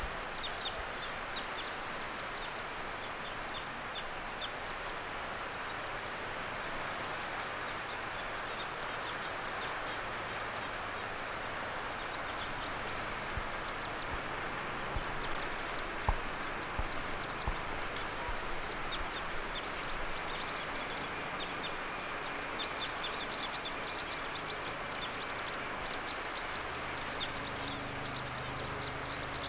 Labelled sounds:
Red Crossbill (Loxia curvirostra)
- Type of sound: call, flight call
- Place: Tower Point, Metchosin, Vancouver Island, British Columbia, Canada
- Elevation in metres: 10
- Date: 2012-11-12 08:30
- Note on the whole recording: Flight calls from mixed flock of ~80 Type 3's and Type 4's including at least one Type 2 RECR. Birds were landing in cone-laden Douglas-firs; no hemlock or pine in the vicinity. Two cuts separated by brief break. This is my second record of Type 2 on Vancouver Island